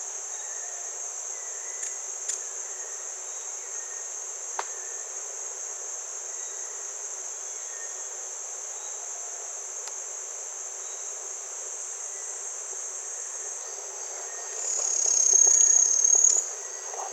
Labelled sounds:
Golden-crowned Spadebill (Platyrinchus coronatus)
- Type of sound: song